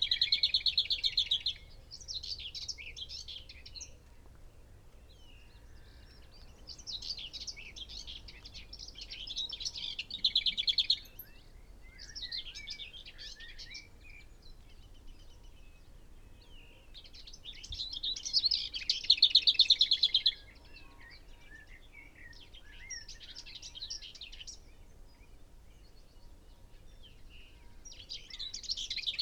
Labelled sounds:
Lesser Whitethroat (Curruca curruca)
- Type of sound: song